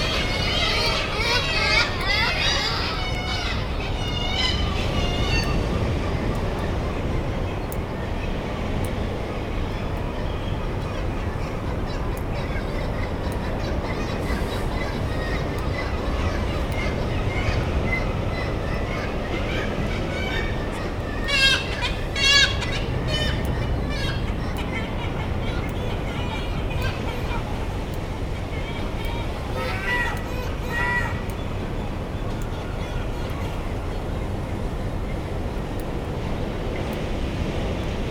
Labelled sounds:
Black-legged Kittiwake (Rissa tridactyla)